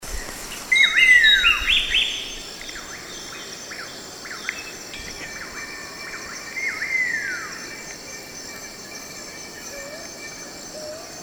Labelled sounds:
Great Eared Nightjar (Lyncornis macrotis)
- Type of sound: song
- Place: Dong Nai, Tân Phú, Đồng Nai, Vietnam
- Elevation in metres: 120
- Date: 2018-03-20 05:15